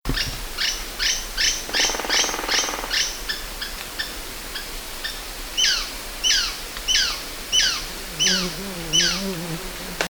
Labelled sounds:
Ochre-bellied Flycatcher (Mionectes oleagineus)
- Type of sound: song
- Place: Baures, Itenez, Beni Department, Bolivia
- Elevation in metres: 170
- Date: 2019-12-24 11:07